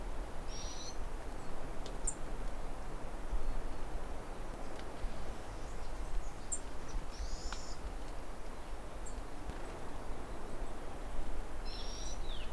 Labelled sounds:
White-banded Tyrannulet (Mecocerculus stictopterus)
- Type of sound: call
- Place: Cundinamarca, Guasca, Reserva Forestal Río Blanco, Finca Carpatos, Palacio, Colombia
- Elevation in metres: 3000
- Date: 2016-01-10 07:30